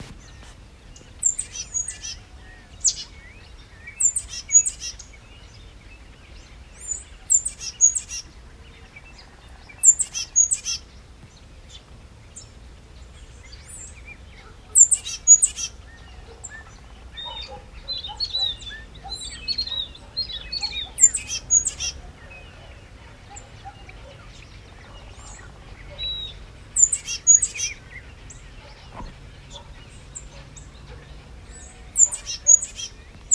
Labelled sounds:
Black-crested Titmouse (Baeolophus atricristatus)
- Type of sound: call
- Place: Chavarrillo, Emiliano Zapata, Veracruz, Mexico
- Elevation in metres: 850
- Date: 2022-04-11 08:30